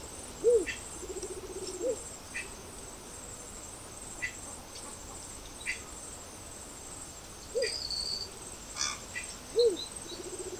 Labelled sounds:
Mourning Collared Dove (Streptopelia decipiens)